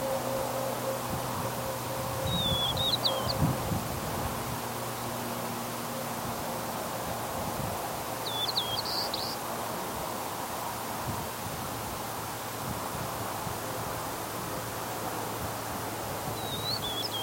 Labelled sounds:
White-crowned Sparrow (Zonotrichia leucophrys)
- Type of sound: call, song
- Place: Yukon, Canadian County, Oklahoma, United States
- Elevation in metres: 380
- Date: 2014-11-05 12:30
- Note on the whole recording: Pair of immatures in roadside weeds. At 55s birds emerged and began calling